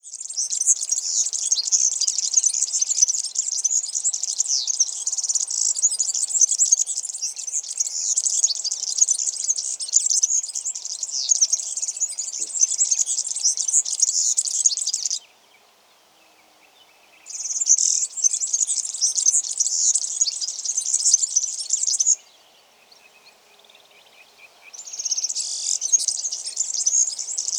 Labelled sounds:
European Serin (Serinus serinus)
- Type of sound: song
- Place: Roquefort-des-Corbières, Aude, Occitanie, France
- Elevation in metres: 70
- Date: 2020-05-22 17:25